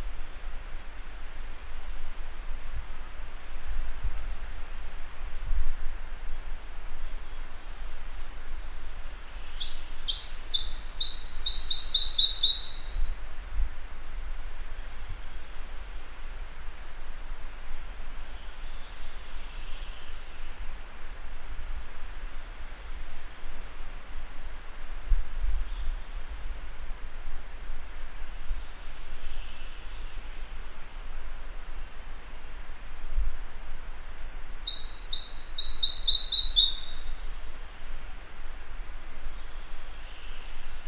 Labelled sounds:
Red-breasted Flycatcher (Ficedula parva)
- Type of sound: song